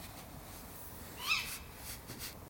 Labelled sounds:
Tawny Owl (Strix aluco)
- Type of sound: call
- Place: Durham, County Durham, England, United Kingdom
- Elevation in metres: 70
- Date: 2018-07-29 01:00
- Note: Urban woodland